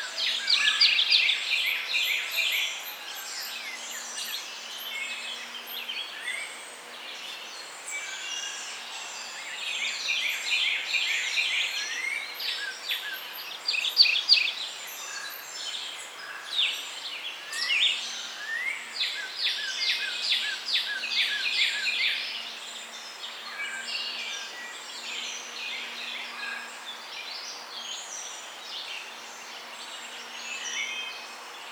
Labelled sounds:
Mourning Warbler (Geothlypis philadelphia)
- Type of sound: song